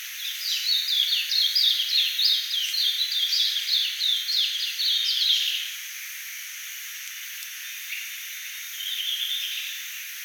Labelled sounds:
Southern Yellow White-eye (Zosterops anderssoni)
- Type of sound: song
- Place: Vikongwa camp and general area, Ndundulu, Udzungwa Mts, Tanzania
- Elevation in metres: 1385
- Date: 2018-11-03 11:28
- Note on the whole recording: Volume increase and high pass filter applied using Audacity. Song from a flock (heard only)